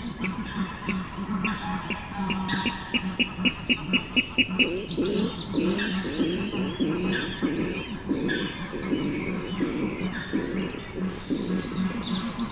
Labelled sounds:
Water Rail (Rallus aquaticus)